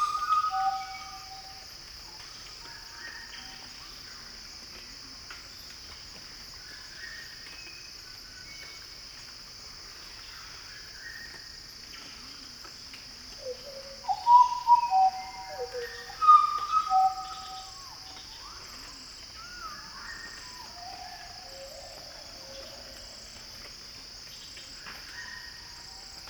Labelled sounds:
Hooded Butcherbird (Cracticus cassicus)
- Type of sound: song